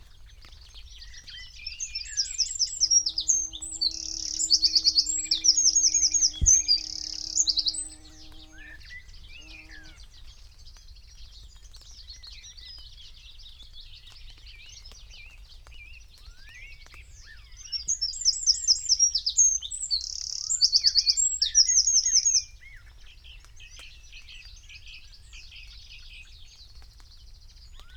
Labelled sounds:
Eurasian Wren (Troglodytes troglodytes)
- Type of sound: song
- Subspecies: troglodytes
- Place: Ryedale District (near Helperthorpe), North Yorkshire, England, United Kingdom
- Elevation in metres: 80
- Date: 2020-06-16 06:16